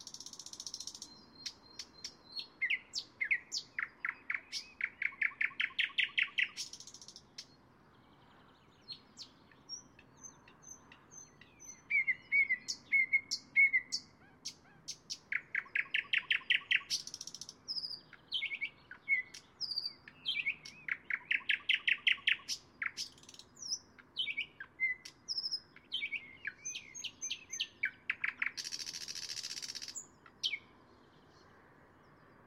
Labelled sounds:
Thrush Nightingale (Luscinia luscinia)
- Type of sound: Song